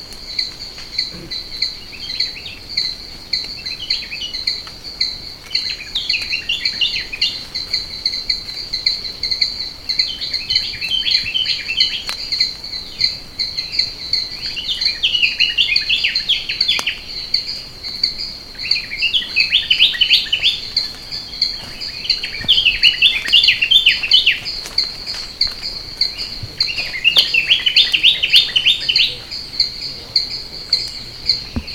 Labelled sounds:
Dark Newtonia (Newtonia amphichroa)
- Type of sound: song